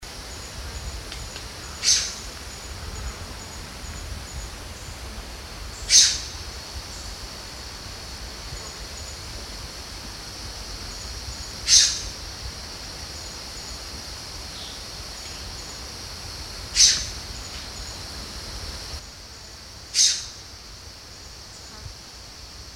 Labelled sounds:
Makira Honeyeater (Meliarchus sclateri)
- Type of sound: call
- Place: mid Baranaigasi Ridge, Makira, Solomon Islands
- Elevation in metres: 550
- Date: 2006-12-04 11:10
- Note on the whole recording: Tape ref. A 35, 41, 45-47, 56-64